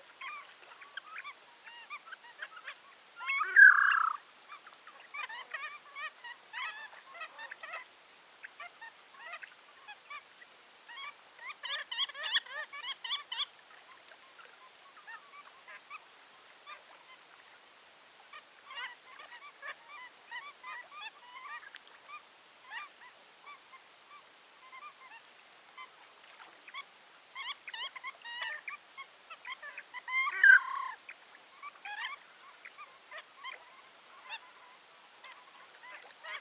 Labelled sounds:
Hooded Grebe (Podiceps gallardoi)